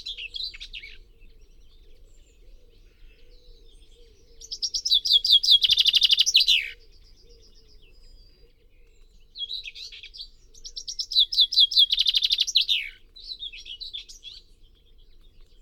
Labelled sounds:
Common Chaffinch (Fringilla coelebs)
- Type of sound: song